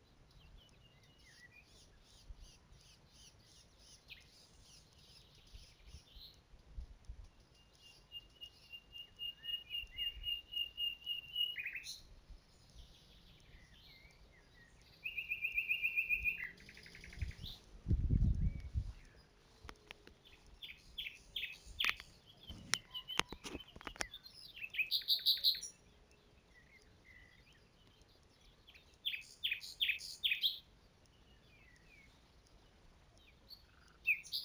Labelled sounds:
Common Nightingale (Luscinia megarhynchos)
- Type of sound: song